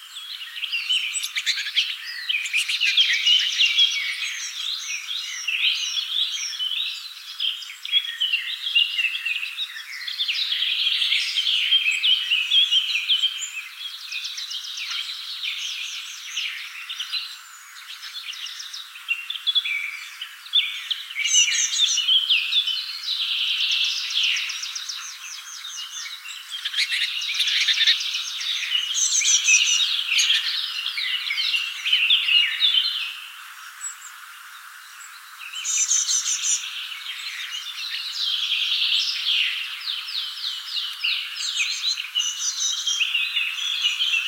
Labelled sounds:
Great Tit (Parus major)
- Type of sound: call